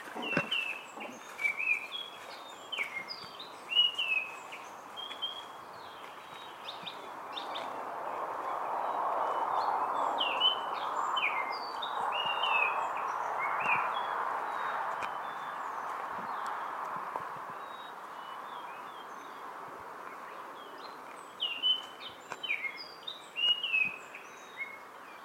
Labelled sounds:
Brown Scrub Robin (Cercotrichas signata)
- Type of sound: song
- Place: Swartbos, Magoebaskloof Hotel, Limpopo, South Africa
- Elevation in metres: 1400
- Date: 2017-10-20 07:00